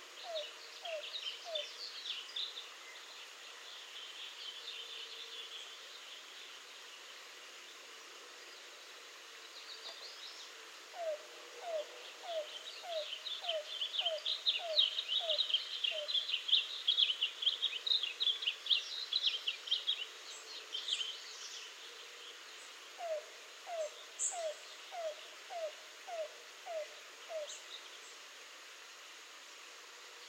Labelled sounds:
Yellow-billed Cuckoo (Coccyzus americanus)
- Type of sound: song